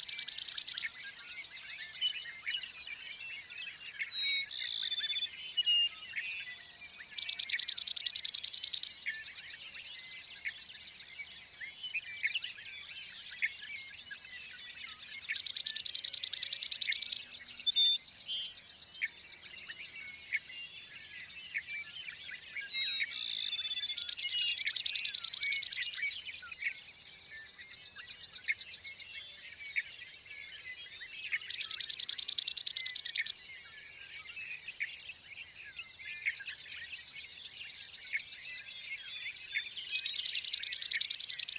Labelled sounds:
Worthen's Sparrow (Spizella wortheni)
- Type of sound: song